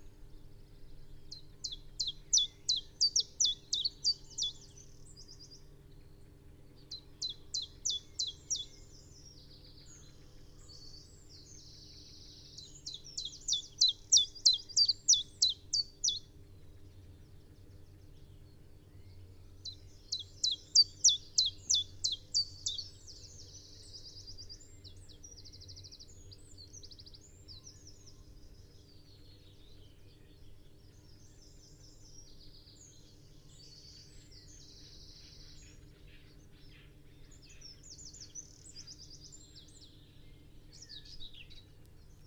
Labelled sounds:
Common Chiffchaff (Phylloscopus collybita)
- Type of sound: song
- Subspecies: collybita
- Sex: male
- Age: adult
- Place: Ryedale District (near West Lutton), North Yorkshire, England, United Kingdom
- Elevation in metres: 120
- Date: 2023-05-06 06:16
- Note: Chiffchaff song ... not edited ... background noise ... hitch kick song